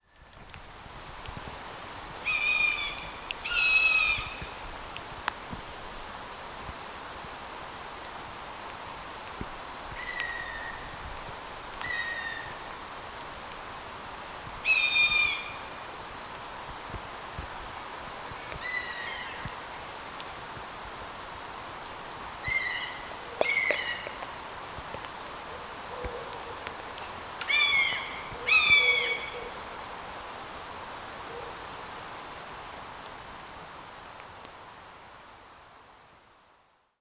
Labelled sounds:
Common Buzzard (Buteo buteo)
- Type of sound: begging call
- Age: juvenile
- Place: Djupmyr Sätra Gävle, Gävle Municipality, Gavleborg County, Sweden
- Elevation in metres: 50
- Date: 2022-07-24 11:30